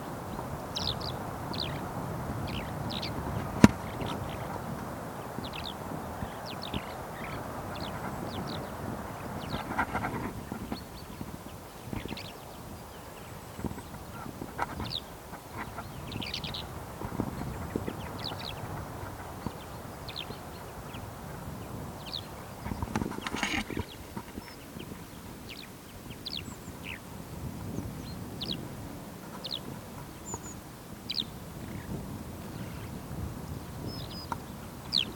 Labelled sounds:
Eurasian Skylark (Alauda arvensis)
- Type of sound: flight call